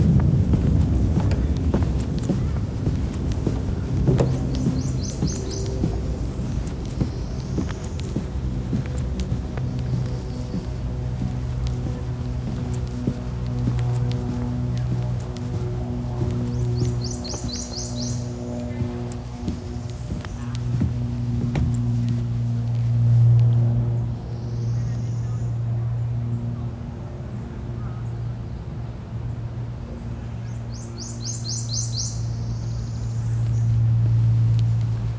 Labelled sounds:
Prothonotary Warbler (Protonotaria citrea)
- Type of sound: song
- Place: Estelle, Jefferson Parish, Louisiana, United States
- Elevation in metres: 0
- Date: 2024-03-24 12:00